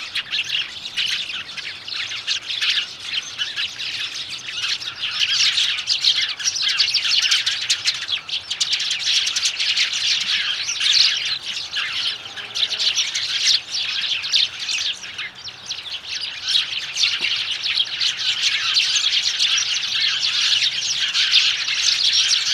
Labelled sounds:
Eurasian Tree Sparrow (Passer montanus)
- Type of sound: call